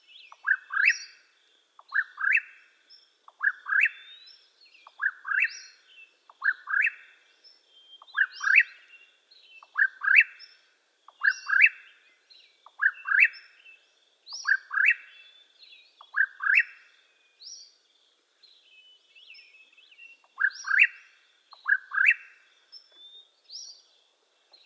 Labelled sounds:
Mexican Whip-poor-will (Antrostomus arizonae)